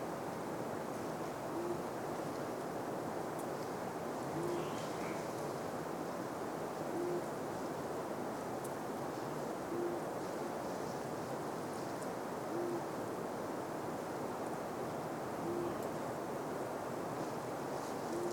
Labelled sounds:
Long-eared Owl (Asio otus)
- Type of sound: song